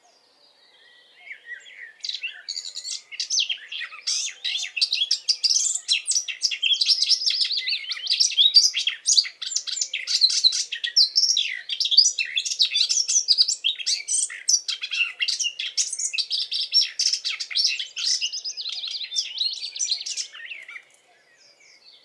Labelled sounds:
Eurasian Blackcap (Sylvia atricapilla)
- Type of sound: song
- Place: Kalmthout, Antwerpen, Vlaanderen, Belgium
- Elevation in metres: 20
- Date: 2020-04-25 00:00